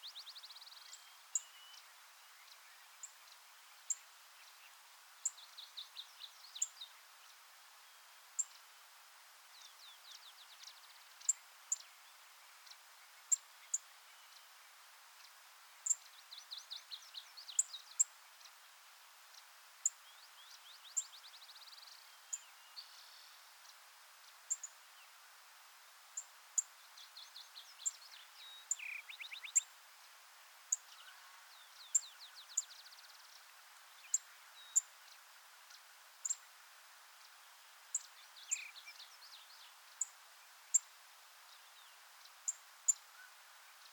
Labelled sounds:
Lark Sparrow (Chondestes grammacus)